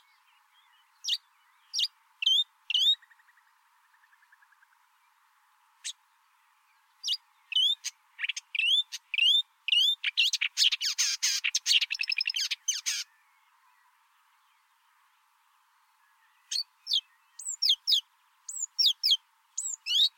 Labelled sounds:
Marsh Warbler (Acrocephalus palustris)
- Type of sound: song